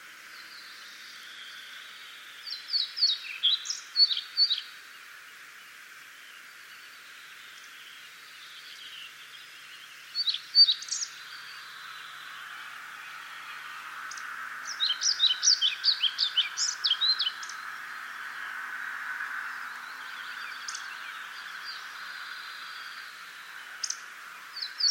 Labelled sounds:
Eurasian Woodcock (Scolopax rusticola)